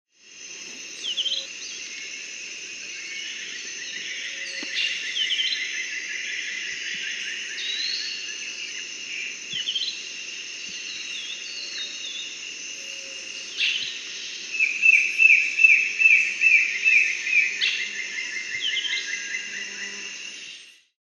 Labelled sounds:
Guianan Tyrannulet (Zimmerius acer)
- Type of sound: song
- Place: Mozeskreek area, W Suriname, Suriname
- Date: 2014-03-10 06:00